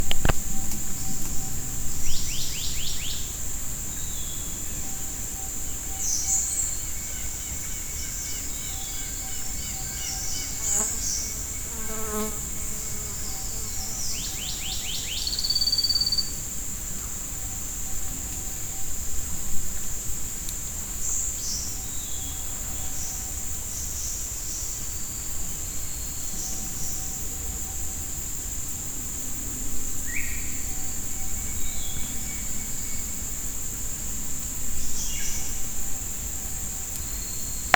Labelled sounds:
Hook-billed Bulbul (Setornis criniger)
- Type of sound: call
- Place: Klias Forest Reserve, Beaufort, Sabah, Malaysia
- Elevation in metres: 20
- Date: 2019-05-10 08:00